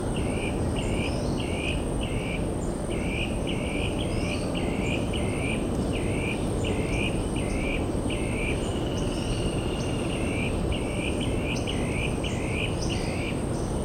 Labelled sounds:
Blue-throated Bee-eater (Merops viridis)
- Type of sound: call
- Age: adult
- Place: Pasir Ris Park, Singapore
- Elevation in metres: 10
- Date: 2021-06-13 12:55